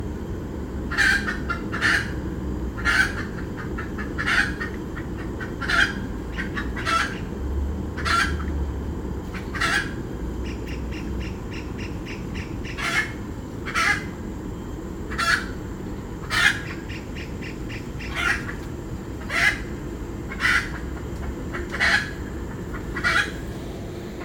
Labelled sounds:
Red Junglefowl (Gallus gallus)
- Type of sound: call
- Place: Mount Faber Park, Singapore
- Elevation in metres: 100
- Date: 2020-12-09 11:30